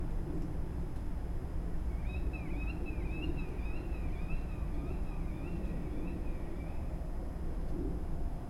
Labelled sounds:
Black-tailed Godwit (Limosa limosa)
- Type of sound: nocturnal flight call
- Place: Dunkerque, Nord, Hauts-de-France, France
- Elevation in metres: 10
- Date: 2023-03-17 01:56